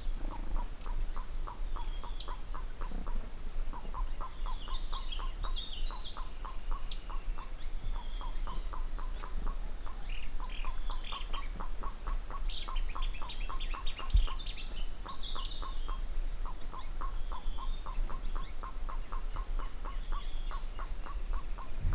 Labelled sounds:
Flavescent Flycatcher (Myiophobus flavicans)
- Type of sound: song